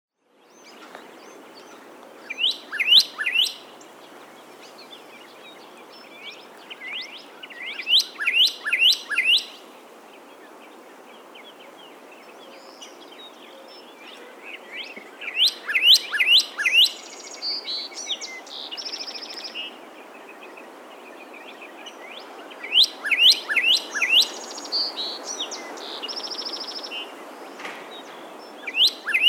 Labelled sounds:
Pyrrhuloxia (Cardinalis sinuatus)
- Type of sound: song
- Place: Edinburg, Hidalgo, Texas, United States
- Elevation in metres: 20
- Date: 2017-04-26 08:00